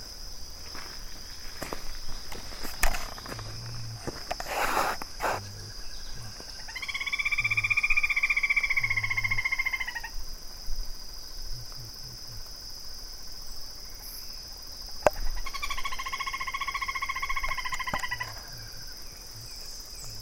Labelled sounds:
Black-banded Crake (Laterallus fasciatus)
- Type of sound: song